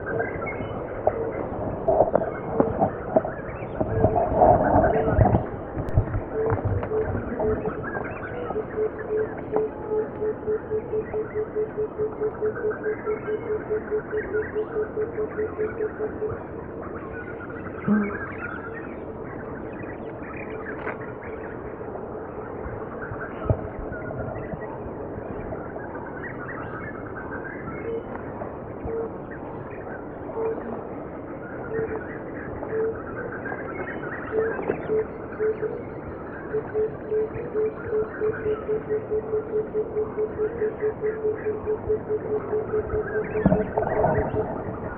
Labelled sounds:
Tambourine Dove (Turtur tympanistria)
- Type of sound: song
- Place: Erunwon (near Ijebu Ode), Ijebu ode, Ogun State, Nigeria
- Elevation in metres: 70
- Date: 2018-01-31 07:30